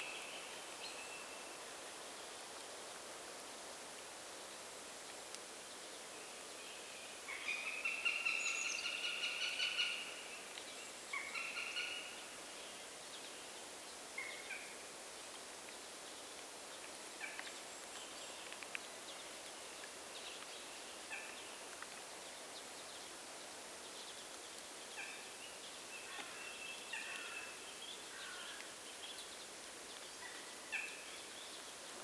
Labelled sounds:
Northern Goshawk (Accipiter gentilis)
- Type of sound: song